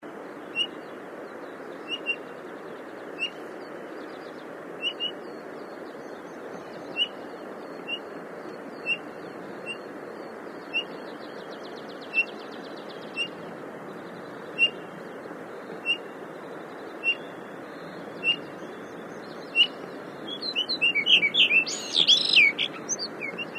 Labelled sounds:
Common Rock Thrush (Monticola saxatilis)
- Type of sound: call, song
- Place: Varazze, Provincia di Savona, Liguria, Italy
- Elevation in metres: 1100
- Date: 2019-04-27 08:00